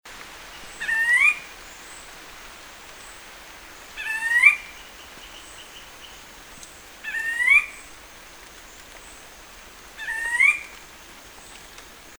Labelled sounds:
Ruddy Foliage-gleaner (Clibanornis rubiginosus)
- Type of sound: call
- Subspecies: fumosus
- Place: Cerro Vistamares, Chagres NP, Panama
- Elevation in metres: 800
- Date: 2016-05-29 10:30
- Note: Single bird, low down in thick scrubby growth next to trail. Attributed to fumosus race on basis of birds netted in 1985 on Cerro Brewster (about 20 km to the east of this site) that Ridgley and Gwynne (1989) recorded as "referable to eastern fumosus race" rather than to saturatus rce of Eastern Darien. HBW agrees but is confusing since it states that San Blas is in Western Panama whereas it is really in Eastern Panama